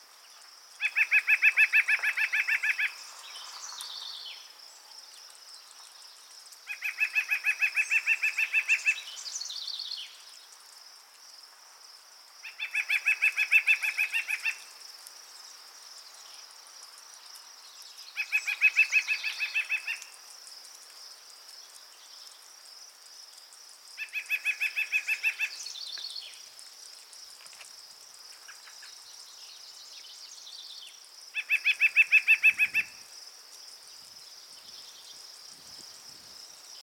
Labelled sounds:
White-breasted Nuthatch (Sitta carolinensis)
- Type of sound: song
- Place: Boulder, Boulder County, Colorado, United States
- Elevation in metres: 2000
- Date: 2018-06-12 09:34
- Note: A White-breasted Nuthatch, subspecies nelsoni, sings from a ponderosa pine near the parking area. I take this vocalization to be the song, correct?